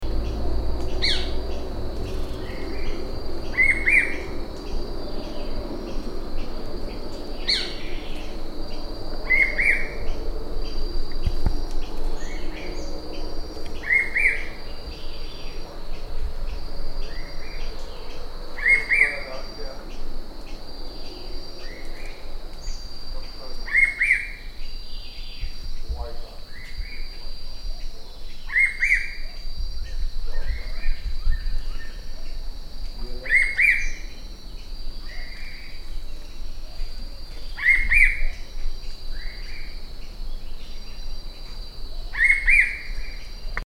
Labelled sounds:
Ornate Pitta (Pitta concinna)
- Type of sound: call, song
- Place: FLores: near Puarlolo Telecom Station, Indonesia
- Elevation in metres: 950
- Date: 2012-08-15 08:15
- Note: Two call notes at the beginning. At least two birds "singing" on this track